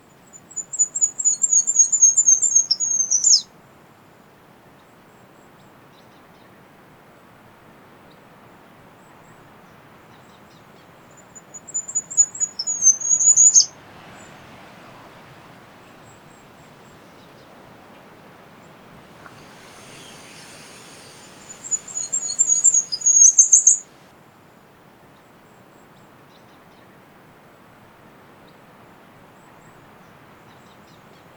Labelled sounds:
Goldcrest (Regulus regulus)
- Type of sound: song
- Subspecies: inermis
- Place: Fajã Grande, Flores, Açores, Portugal
- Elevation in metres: 20
- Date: 2011-10-14 10:00